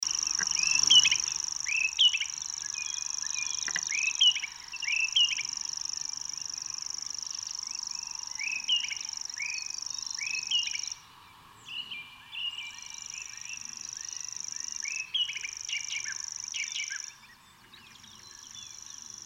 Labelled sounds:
Song Thrush (Turdus philomelos)
- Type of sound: song
- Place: Meadow Nannhofen, Oberbayern, Bayern, Germany
- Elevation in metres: 550
- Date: 2017-06-01 22:00